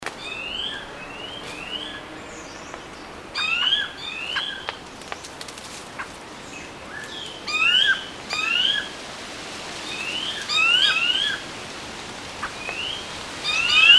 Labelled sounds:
Clay-colored Thrush (Turdus grayi)
- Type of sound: call
- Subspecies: casius
- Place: Hotel Bougainvillea, San Jose, Costa Rica
- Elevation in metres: 1500
- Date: 2012-06-29